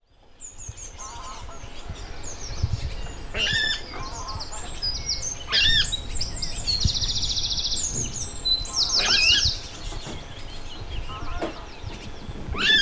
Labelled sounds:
Water Rail (Rallus aquaticus)
- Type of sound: call
- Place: Broadland (near Strumpshaw), Norfolk, England, United Kingdom
- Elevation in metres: 0
- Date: 2017-06-10 07:00